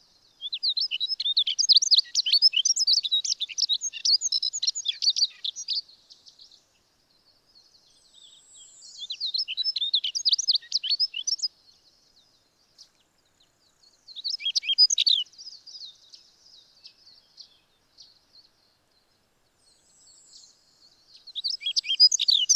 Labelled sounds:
Himalayan Rubythroat (Calliope pectoralis)
- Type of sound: song